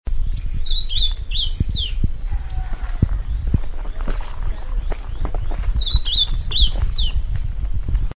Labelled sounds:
Carrizal Seedeater (Amaurospiza carrizalensis)
- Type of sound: Song
- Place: Alrededores de Puerto Ordaz, Venezuela
- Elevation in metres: 300
- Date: 2009-04-22 08:02